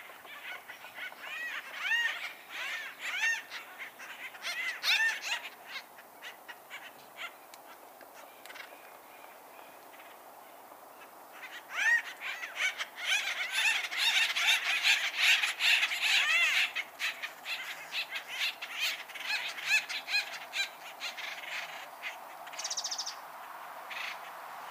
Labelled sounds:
Acorn Woodpecker (Melanerpes formicivorus)